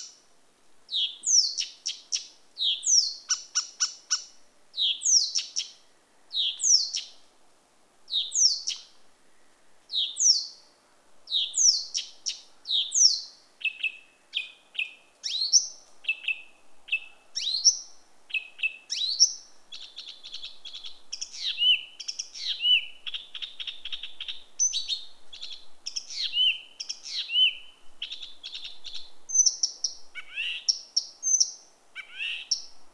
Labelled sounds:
Blyth's Reed Warbler (Acrocephalus dumetorum)